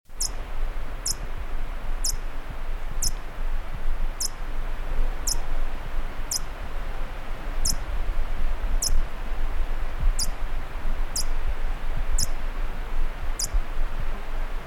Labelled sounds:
Glowing Puffleg (Eriocnemis vestita)
- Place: SFF Iguaque, vereda San Pedro de Iguaque, Colombia
- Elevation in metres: 2700
- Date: 1995-09-02